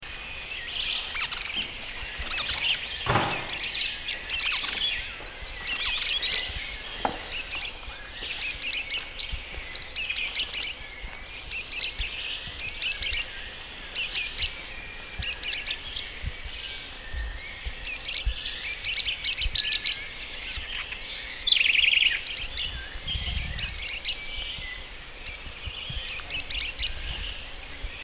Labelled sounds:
Cobalt-rumped Parrotlet (Forpus xanthopterygius)
- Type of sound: call
- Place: São José dos Campos, São Paulo, Brazil
- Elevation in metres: 700
- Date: 2015-10-24 08:30